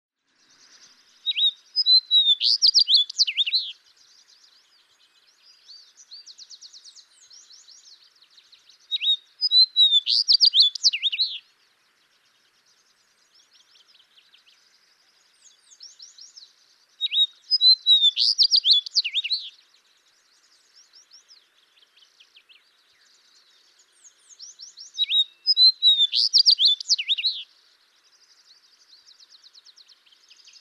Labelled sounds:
Red Fox Sparrow (Passerella iliaca)
- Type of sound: song
- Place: Teller road, Nome, Alaska, United States
- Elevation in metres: 10
- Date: 2016-06-01 06:30